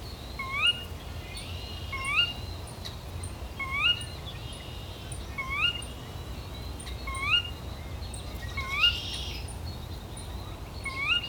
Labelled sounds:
Sora (Porzana carolina)
- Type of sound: song